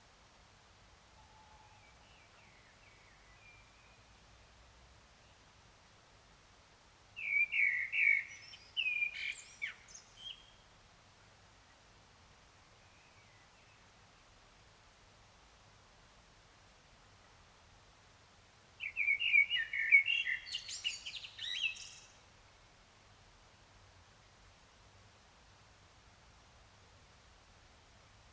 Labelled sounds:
Common Blackbird (Turdus merula)
- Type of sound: song